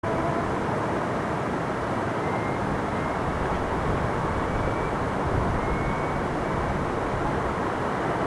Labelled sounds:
Peregrine Falcon (Falco peregrinus)
- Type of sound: flight call
- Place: Momskiy Natsional'nyy Ulus, Sakha Republic, Russian Federation
- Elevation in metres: 480
- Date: 2021-06-22 10:00